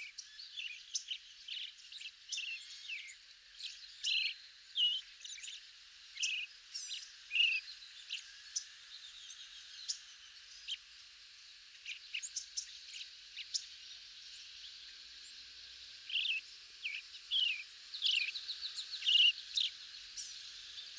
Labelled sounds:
American Robin (Turdus migratorius)